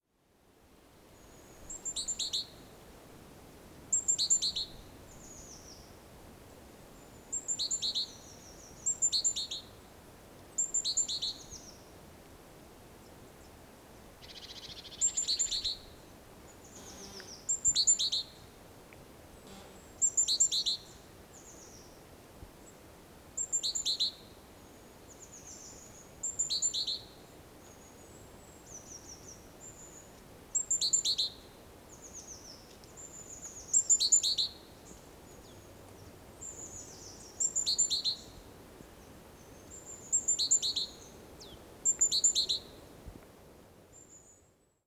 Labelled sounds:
Great Tit (Parus major)
- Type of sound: call
- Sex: male
- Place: Naturpark Stromberg-Heuchelberg, Baden-Württemberg, Germany
- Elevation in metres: 320
- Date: 2016-02-28